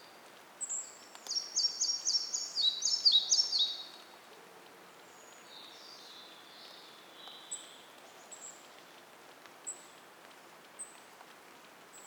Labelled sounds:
Red-breasted Flycatcher (Ficedula parva)
- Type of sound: song